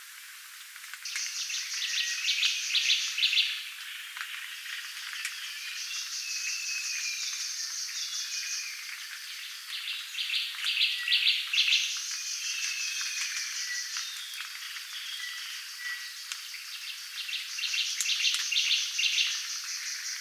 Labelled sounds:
Evergreen Forest Warbler (Bradypterus lopezi)
- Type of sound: song
- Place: Dibililo camp, Mafwemiro forest, Mpwapwa, Dodoma Region, Tanzania
- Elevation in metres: 1972
- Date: 2019-06-03 06:54